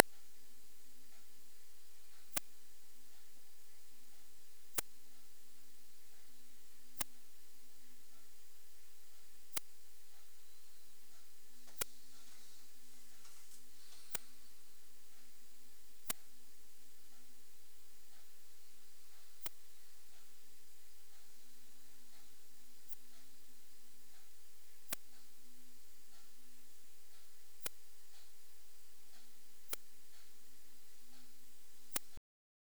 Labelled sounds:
Sicilian Speckled Bush-cricket (Leptophyes sicula)
- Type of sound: calling song
- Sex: male
- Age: adult
- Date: 2015-08-22 19:00
- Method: studio recording
- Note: original filename: LESI1514 M00018.WAV, in Schirmchen-Gaze-Käfig